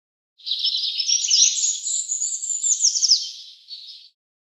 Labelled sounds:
Eurasian Treecreeper (Certhia familiaris)
- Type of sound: imitation, song
- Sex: male
- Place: Kaniža, Općina Bebrina, Brod-Posavina County, Croatia
- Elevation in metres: 100
- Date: 2023-03-21 10:00